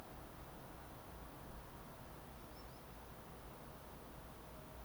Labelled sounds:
Common Sandpiper (Actitis hypoleucos)
- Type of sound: flight call, nocturnal flight call
- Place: Dresden, Dresden, Sachsen, Germany
- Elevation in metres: 110
- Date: 2019-05-03 02:06